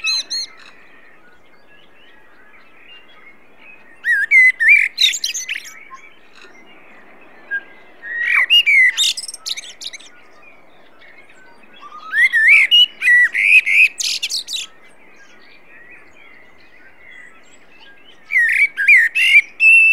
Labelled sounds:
Common Blackbird (Turdus merula)
- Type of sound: song